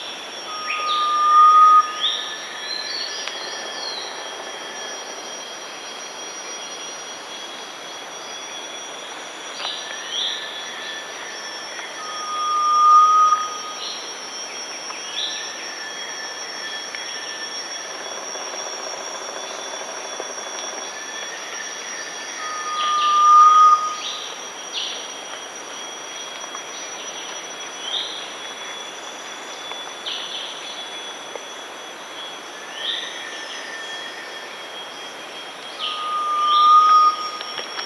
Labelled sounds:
Garnet Pitta (Erythropitta granatina)
- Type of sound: song
- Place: Taman Negara, Pahang, Malaysia
- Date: 2019-04-23 10:43
- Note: Same individual as the other recording uploaded by me taken 34 minutes apart